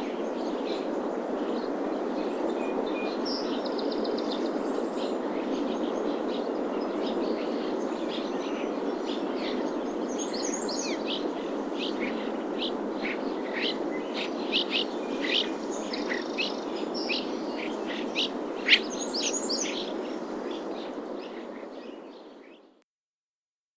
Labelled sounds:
American Redstart (Setophaga ruticilla)
- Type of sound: song